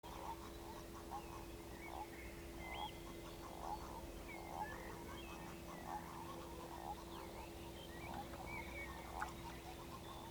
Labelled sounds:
Eurasian Oystercatcher (Haematopus ostralegus)
- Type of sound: flight call
- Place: Petropavlovo, Kilemarskiy Rayon, Respublika Mariy El, Russian Federation
- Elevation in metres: 90
- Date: 2019-05-04 15:00